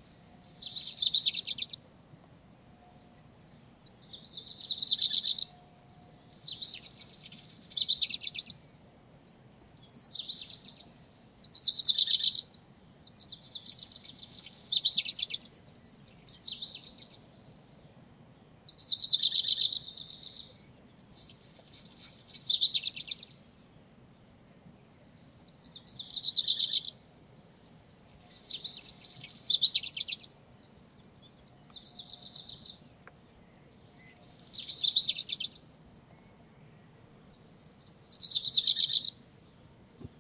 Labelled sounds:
Black Redstart (Phoenicurus ochruros)
- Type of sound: song